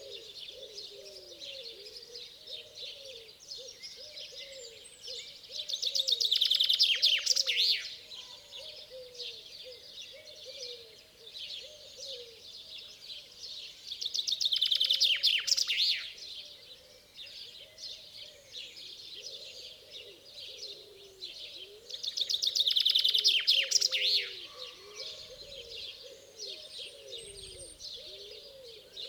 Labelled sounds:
Common Chaffinch (Fringilla coelebs)
- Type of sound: song